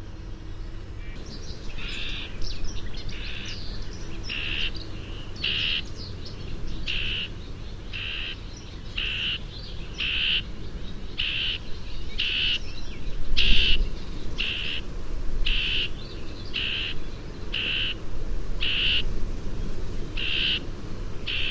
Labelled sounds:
Common Whitethroat (Curruca communis)
- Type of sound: alarm call